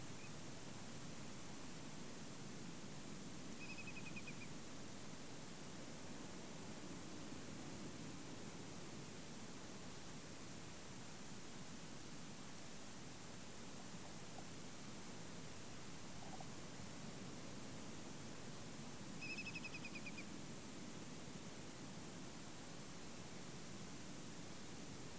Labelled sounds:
Eurasian Whimbrel (Numenius phaeopus)
- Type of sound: nocturnal flight call
- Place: Coddstown, Wexford, County Wexford, Ireland
- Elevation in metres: 0
- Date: 2022-04-27 00:00